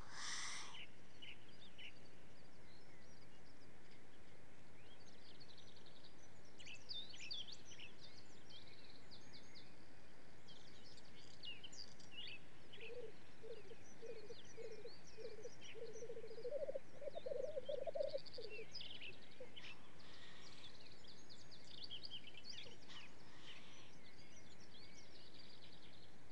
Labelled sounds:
Black Grouse (Lyrurus tetrix)
- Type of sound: call